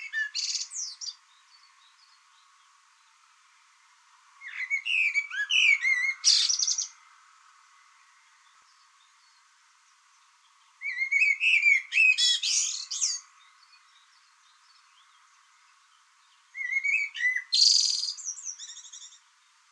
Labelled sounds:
Common Blackbird (Turdus merula)
- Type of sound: song